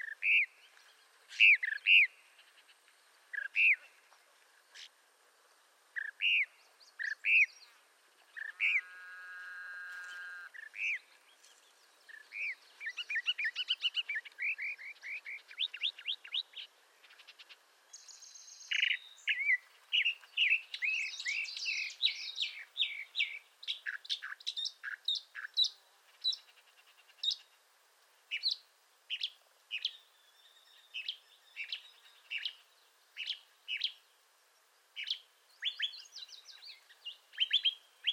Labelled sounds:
Northern Mockingbird (Mimus polyglottos)
- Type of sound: song